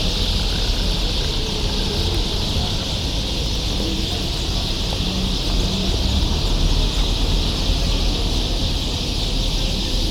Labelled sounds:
House Sparrow (Passer domesticus)
- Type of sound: song
- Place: São Pedro (near Faro), Faro, Faro, Portugal
- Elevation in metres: 5
- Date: 2018-10-15 17:30